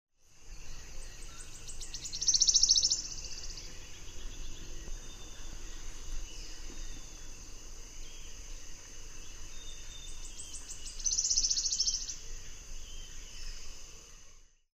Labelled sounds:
Wood Warbler (Phylloscopus sibilatrix)
- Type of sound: song
- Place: Kakum National Park, Ghana
- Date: 2022-03-22 07:00